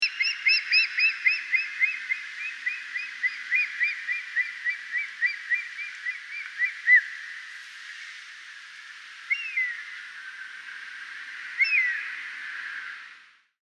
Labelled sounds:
Barred Hawk (Morphnarchus princeps)
- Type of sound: flight call
- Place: Fortuna forest reserve, Panama
- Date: 2015-03-05 09:00